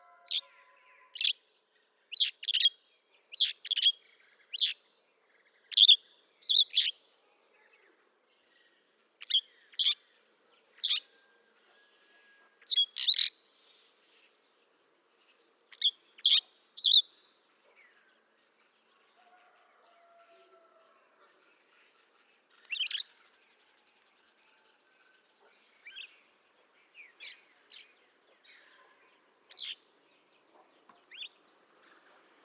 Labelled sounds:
Red-billed Starling (Spodiopsar sericeus)
- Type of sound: call